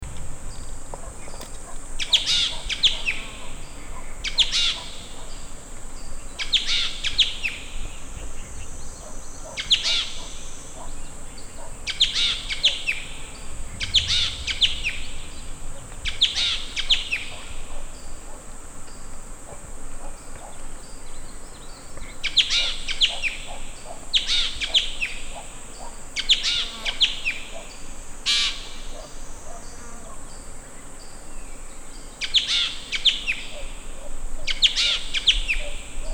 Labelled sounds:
Hair-crested Drongo (Dicrurus hottentottus)
- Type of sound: call, song
- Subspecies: brevirostris
- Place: hills near Changqing town, Shaanxi, China
- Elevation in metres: 1400
- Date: 2012-06-24 11:15